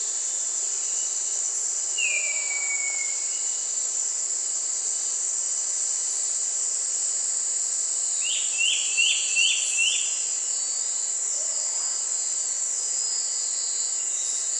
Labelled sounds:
Lawrence's Thrush (Turdus lawrencii)
- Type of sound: song
- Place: Pico da Caboclo, Brazil
- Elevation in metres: 80
- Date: 2020-09-22 10:30